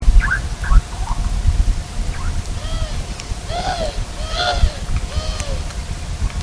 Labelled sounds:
Eurasian Collared Dove (Streptopelia decaocto)
- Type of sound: call
- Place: Borovata gora, Strelcha, Pazardzhik Province, Bulgaria
- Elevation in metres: 480
- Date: 2015-03-19 14:53
- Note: Notice the Jay mimicing a car alarm remote control!